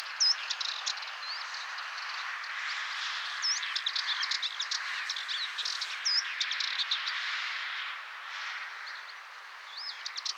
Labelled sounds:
Sardinian Warbler (Curruca melanocephala)
- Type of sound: call, song
- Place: Leucate, Aude, Languedoc-Roussillon, France
- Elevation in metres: 40
- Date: 2021-05-12 07:00